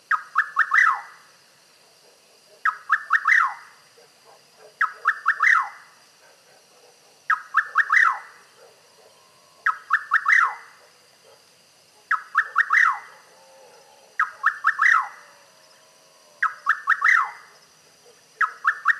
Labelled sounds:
Rufous Nightjar (Antrostomus rufus)
- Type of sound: song